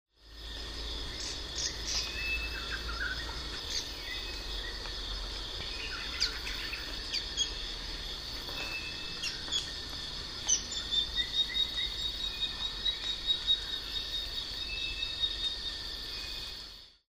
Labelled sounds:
Olive-green Camaroptera (Camaroptera chloronota)
- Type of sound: call, song
- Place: Mabira forest, Uganda
- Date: 2022-06-13 07:00